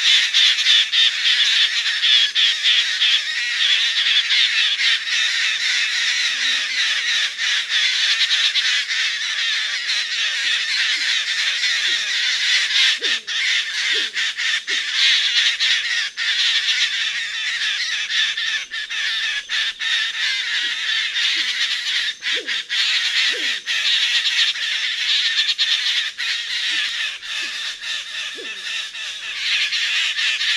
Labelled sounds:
San Blas Jay (Cyanocorax sanblasianus)
- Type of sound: call